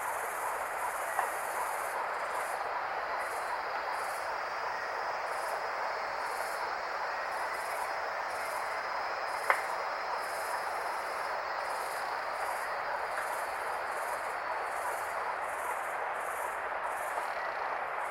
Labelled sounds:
Spot-winged Wood Quail (Odontophorus capueira)
- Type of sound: song